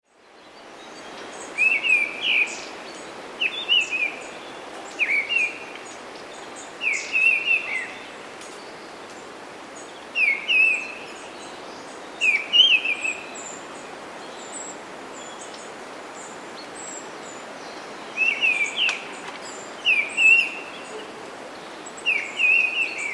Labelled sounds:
Mistle Thrush (Turdus viscivorus)
- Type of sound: song
- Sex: male
- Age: adult
- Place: Miso, Ponte Maceira, Ames, Galicia, Spain
- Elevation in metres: 180
- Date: 2021-04-01 17:00